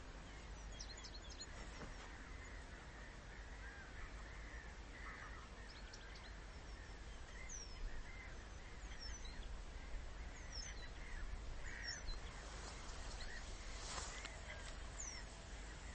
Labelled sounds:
Eurasian Penduline Tit (Remiz pendulinus)
- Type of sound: aberrant, song
- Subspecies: pendulinus
- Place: Gmina Zator (near Spytkowice), Oświęcim County, Małopolskie, Poland
- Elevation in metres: 220
- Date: 2021-03-28 12:48
- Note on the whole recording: Much faster than typical song